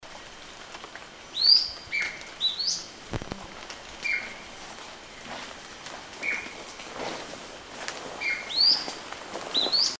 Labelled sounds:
Grey-bellied Spinetail (Synallaxis cinerascens)
- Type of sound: song
- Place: Itatiaia NP, RJ, Brazil
- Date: 2008-10-19